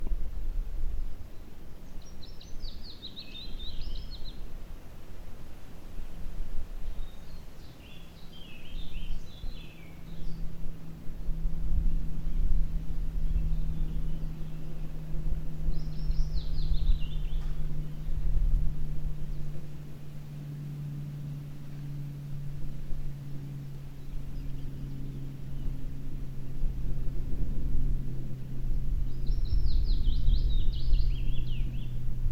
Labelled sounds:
Willow Warbler (Phylloscopus trochilus)
- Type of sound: song
- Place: Altmarkkreis Salzwedel (near Klötze), Sachsen-Anhalt, Germany
- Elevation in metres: 60
- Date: 2021-04-12 18:09